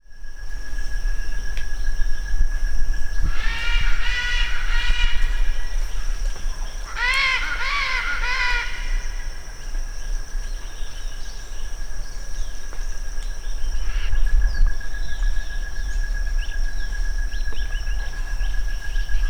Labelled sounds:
Military Macaw (Ara militaris)
- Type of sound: call
- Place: Wild Sumaco Lodge, Cantón Archidona, Napo, Ecuador
- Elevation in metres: 1500
- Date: 2024-03-07 17:18